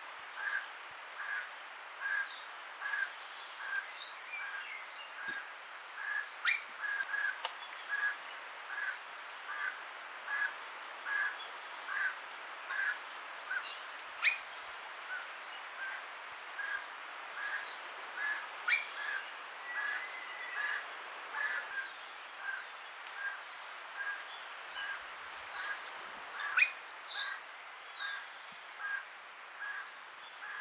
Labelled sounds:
Tropical Parula (Setophaga pitiayumi)
- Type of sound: song